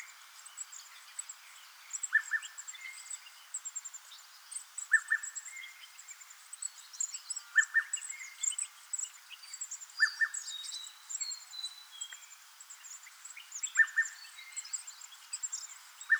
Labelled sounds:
Black-throated Bushtit (Aegithalos concinnus)
- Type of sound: call